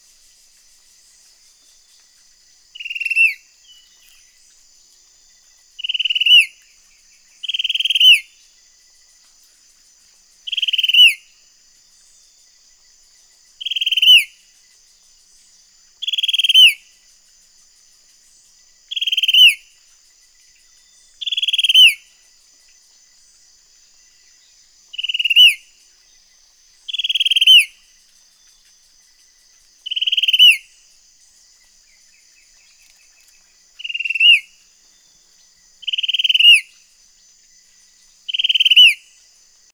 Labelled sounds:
Spot-winged Antshrike (Pygiptila stellaris)
- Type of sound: song